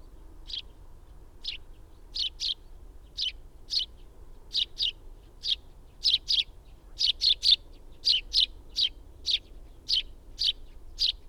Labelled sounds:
Eurasian Tree Sparrow (Passer montanus)
- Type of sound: call